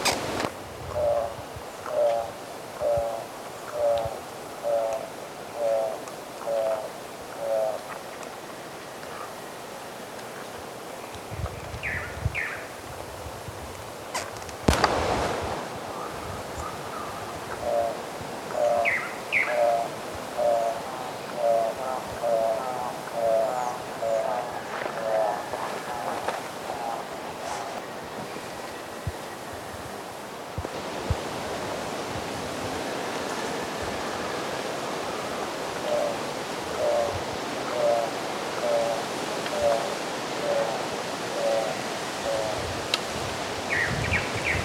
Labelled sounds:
Spot-billed Toucanet (Selenidera maculirostris)
- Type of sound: song